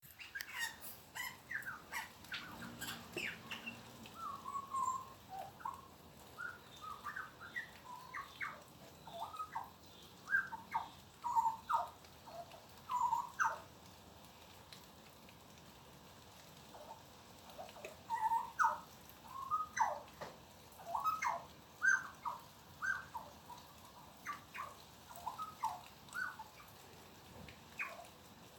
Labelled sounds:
Grey Butcherbird (Cracticus torquatus)
- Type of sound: subsong
- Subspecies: torquatus
- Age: adult
- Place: Aspley, Brisbane City, Queensland, Australia
- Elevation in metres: 30
- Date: 2020-04-05 11:25